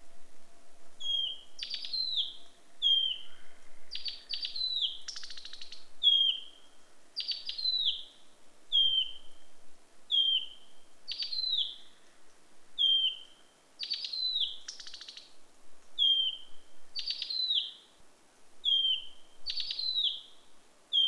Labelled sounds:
Blyth's Reed Warbler (Acrocephalus dumetorum)